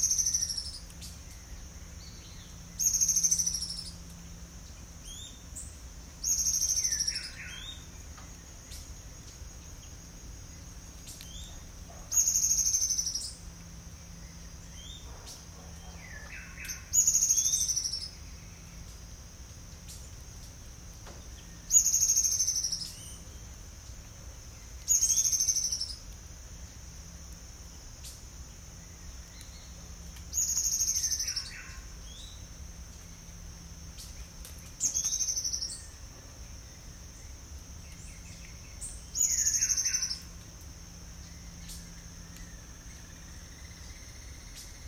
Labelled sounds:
Ornate Stipplethroat (Epinecrophylla ornata)
- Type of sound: song